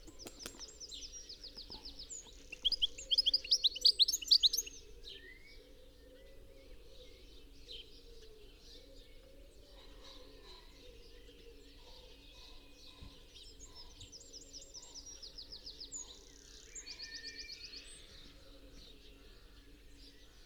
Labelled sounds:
European Goldfinch (Carduelis carduelis)
- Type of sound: song
- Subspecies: carduelis
- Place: Ryedale District, (near Helperthorpe) North Yorkshire, England, United Kingdom
- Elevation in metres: 80
- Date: 2020-05-30 06:17